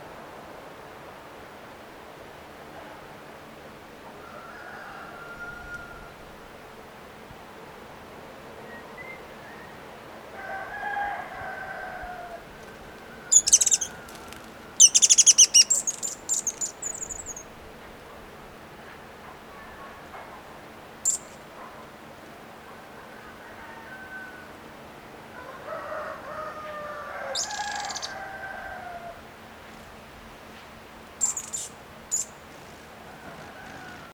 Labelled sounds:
Juan Fernandez Firecrown (Sephanoides fernandensis)
- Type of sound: call